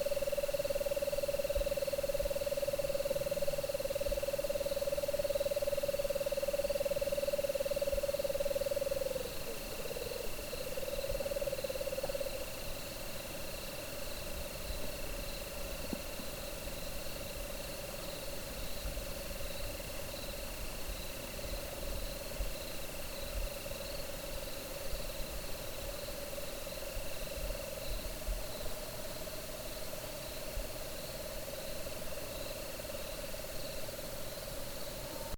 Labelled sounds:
Lesser Nighthawk (Chordeiles acutipennis)
- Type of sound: song